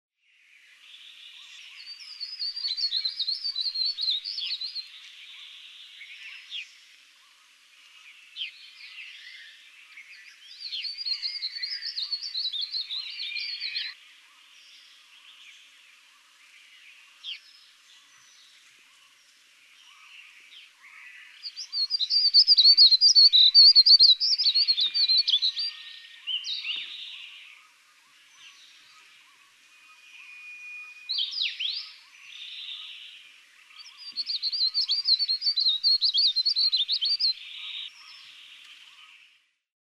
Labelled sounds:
Verditer Flycatcher (Eumyias thalassinus)
- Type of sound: song
- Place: Shilong - Cherrapunjee rd, Meghalaya, India
- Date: 2018-03-27 06:30